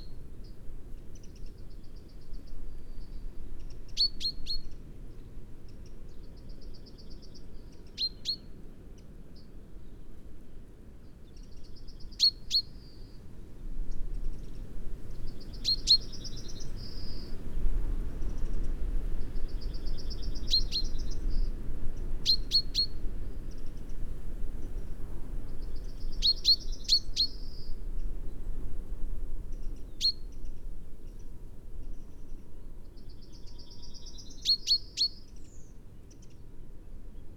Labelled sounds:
Common Chaffinch (Fringilla coelebs)